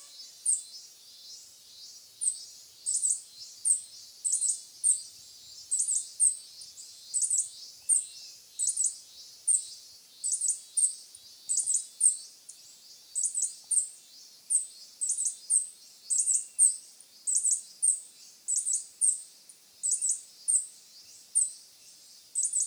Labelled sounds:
Great-billed Hermit (Phaethornis malaris)
- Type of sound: song